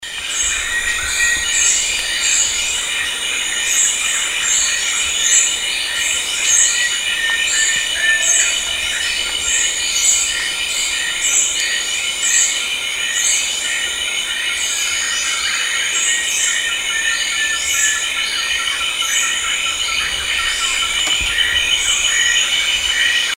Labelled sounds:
Forest Penduline Tit (Anthoscopus flavifrons)
- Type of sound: call
- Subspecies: flavifrons
- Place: Korup National Park, Cameroon
- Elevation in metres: 100
- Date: 2012-03-29
- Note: Very high pitched calls/song I tried to clean the bugs out but didn't want to lose too much high end where the birds are calling. Not 100% sure on this one as the bird wasn't seen and it's not on the range maps for Korup